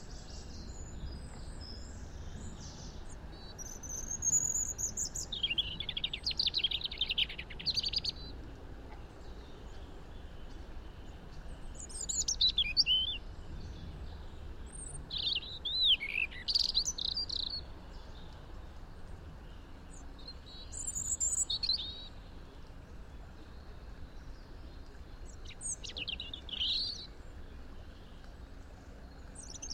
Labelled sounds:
European Robin (Erithacus rubecula)
- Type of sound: song